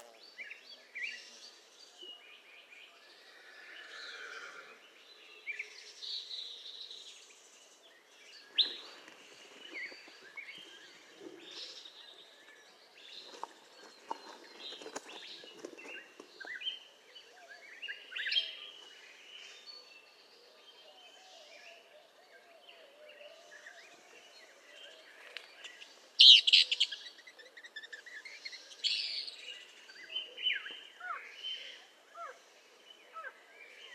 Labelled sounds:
Thick-billed Kingbird (Tyrannus crassirostris)
- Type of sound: call